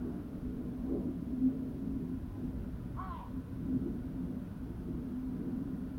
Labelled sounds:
Eurasian Bittern (Botaurus stellaris)
- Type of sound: nocturnal flight call
- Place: Kleve (near Weeze), Düsseldorf, Nordrhein-Westfalen, Germany
- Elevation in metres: 30
- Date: 2022-02-25 22:22